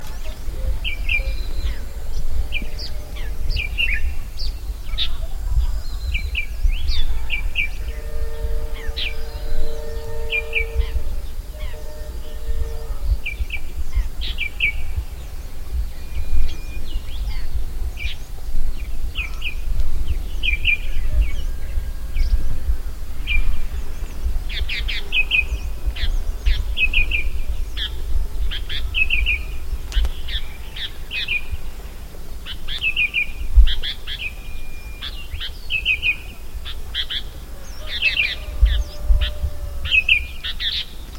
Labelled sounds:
Sooty-headed Bulbul (Pycnonotus aurigaster)
- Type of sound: song
- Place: Guangxi province, Yizhou, Beishanzhen, Shanli, China
- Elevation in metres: 240
- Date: 2011-04-17